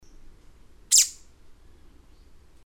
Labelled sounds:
Slender Antbird (Rhopornis ardesiacus)
- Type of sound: call
- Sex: female
- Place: Boa Nova, BA - dry forest, Brazil
- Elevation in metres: 650
- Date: 2002-07-25 08:49
- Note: mata de cipó - last of series of calls by female